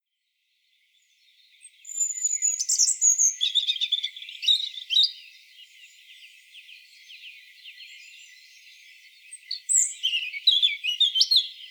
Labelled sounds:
European Robin (Erithacus rubecula)
- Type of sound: song
- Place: Albé, Bas-Rhin, Alsace, France
- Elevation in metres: 340
- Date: 2016-05-07 05:18